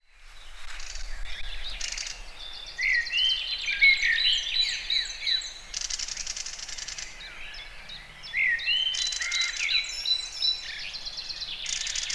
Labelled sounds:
Mistle Thrush (Turdus viscivorus)
- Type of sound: call
- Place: Northaw, Herts, United Kingdom
- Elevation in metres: 120
- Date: 2023-05-29 05:16